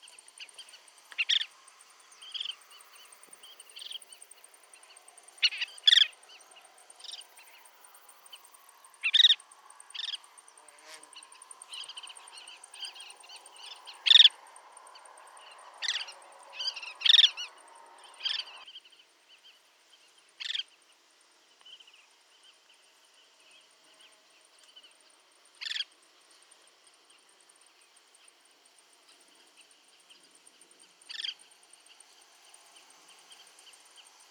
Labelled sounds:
Collared Pratincole (Glareola pratincola)
- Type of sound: call, flight call
- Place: Arles, Bouches-du-Rhône, Provence-Alpes-Côte d'Azur, France
- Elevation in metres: 0
- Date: 2017-07-09 16:00